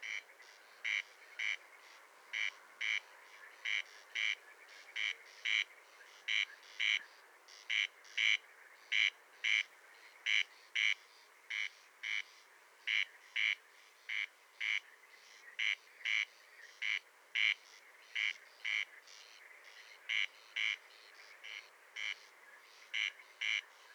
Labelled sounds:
Corn Crake (Crex crex)
- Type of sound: song